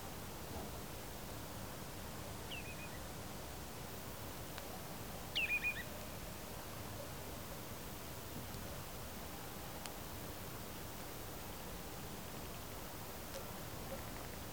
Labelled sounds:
Common Redshank (Tringa totanus)
- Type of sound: nocturnal flight call
- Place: Lasseubetat, Pyrénées-Atlantiques, Nouvelle-Aquitaine, France
- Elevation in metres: 300
- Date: 2021-07-24 00:51